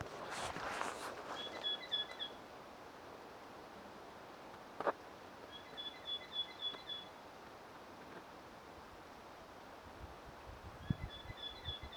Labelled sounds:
Krüper's Nuthatch (Sitta krueperi)
- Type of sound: song
- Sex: male
- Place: Sarıalan İstasyonu, Uludağ Milli Parkı, Soğukpınar, Osmangazi, Bursa, Turkey
- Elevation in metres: 1600
- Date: 2015-11-08 11:30
- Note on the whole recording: Recorded using Nokia Lumia 635 with Audio Recorder HiFi; edited with Audacity: high- and low-pass filter, and volume amplification